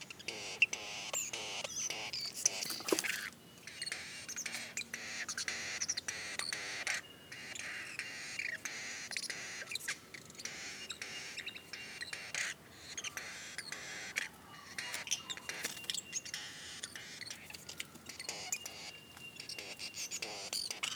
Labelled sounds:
Regent Bowerbird (Sericulus chrysocephalus)